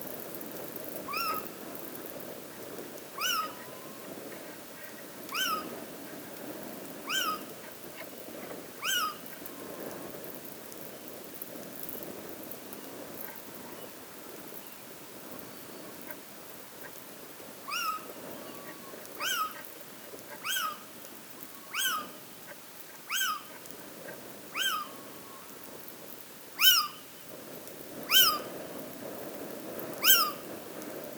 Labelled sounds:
Little Owl (Athene noctua)